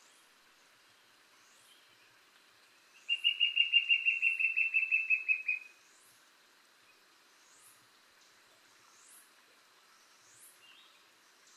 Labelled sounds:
Western Fire-eye (Pyriglena maura)